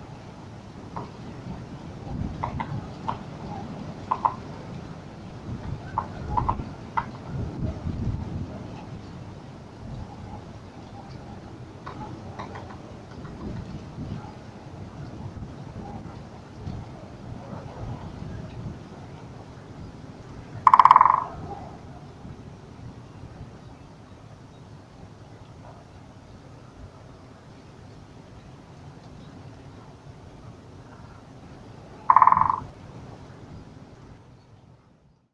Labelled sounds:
Great Spotted Woodpecker (Dendrocopos major)
- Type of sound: drumming